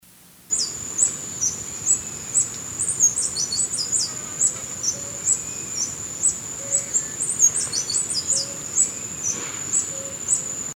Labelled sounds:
Stripe-throated Hermit (Phaethornis striigularis)
- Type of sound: song
- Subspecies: subrufescens
- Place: Los Ríos: 'Río Palenque Science Center', Ecuador
- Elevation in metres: 300
- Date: 1992-09-18 9:00